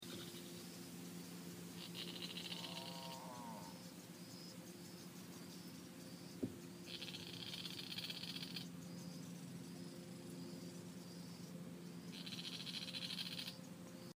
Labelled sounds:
White-bellied Spinetail (Mazaria propinqua)
- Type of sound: call
- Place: Isla de Monos, Madre de Dios, Peru
- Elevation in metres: 180
- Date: 2013-12-06 14:00